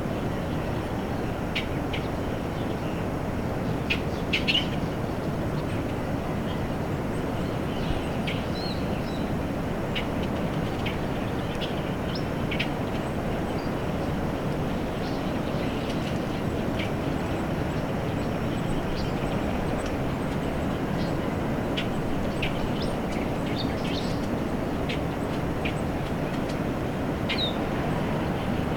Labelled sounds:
Nauru Reed Warbler (Acrocephalus rehsei)
- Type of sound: song